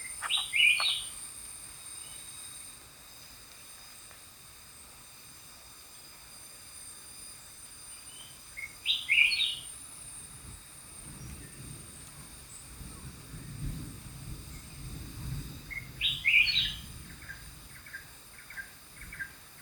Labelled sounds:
Black-crested Bulbul (Rubigula flaviventris)
- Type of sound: song
- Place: Kaeng Krachan National Park, Tambon Huai Mae Priang, Amphoe Kaeng Krachan, Chang Wat Phetchaburi, Thailand
- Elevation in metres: 950
- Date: 2022-03-25 16:30